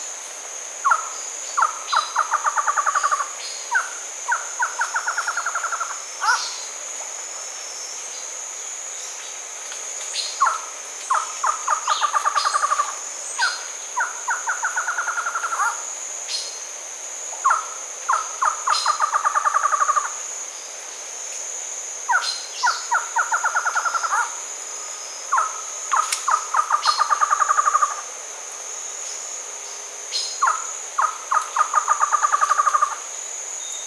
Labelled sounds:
Castelnau's Antshrike (Thamnophilus cryptoleucus)
- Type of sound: call, song
- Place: Sani Lodge, Sucumbíos, Ecuador
- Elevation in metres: 240
- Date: 2019-07-04 10:00